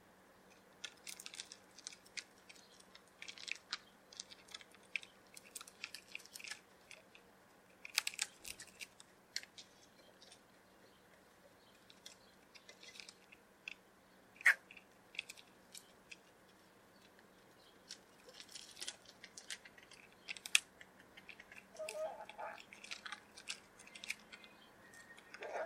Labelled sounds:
Hooded Crow (Corvus cornix)